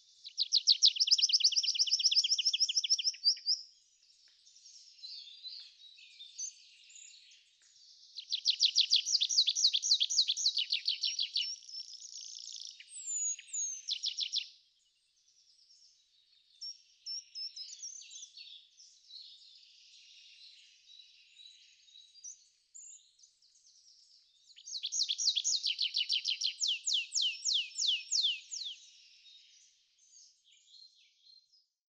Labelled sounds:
Tree Pipit (Anthus trivialis)
- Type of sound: song